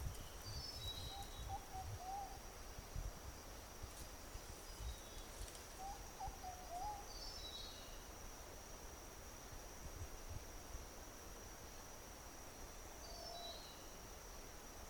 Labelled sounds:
Short-billed Pigeon (Patagioenas nigrirostris)
- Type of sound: song
- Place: TCU Research Station, Costa Rica
- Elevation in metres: 650
- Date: 2011-03-17 08:00
- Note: Two call/song types, primary forest, calls coming from forest floor